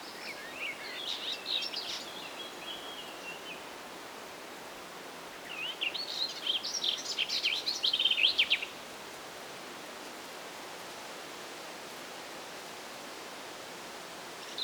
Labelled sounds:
Garden Warbler (Sylvia borin)